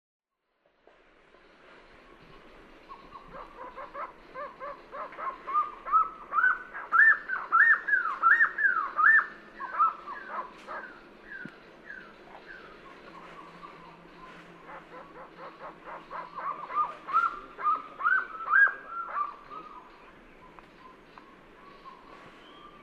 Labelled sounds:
Brown Mesite (Mesitornis unicolor)
- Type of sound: song
- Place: Ranomafana National Park, Fianarantsoa, Madagascar
- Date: 2012-10-21 15:00